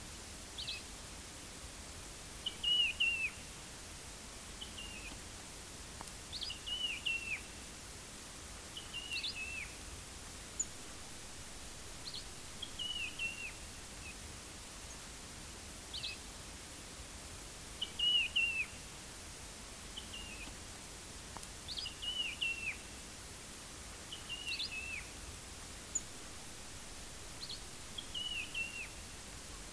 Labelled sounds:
Grey Tit (Melaniparus afer)
- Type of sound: song
- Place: Aberdeen Plain, Western District, Eastern Cape, South Africa
- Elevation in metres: 480
- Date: 2015-06-04 11:30
- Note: Bird seen singing from a small tree